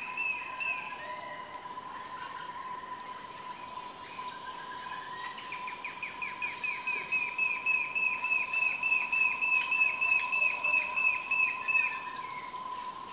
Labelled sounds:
Blue-necked Jacamar (Galbula cyanicollis)
- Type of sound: song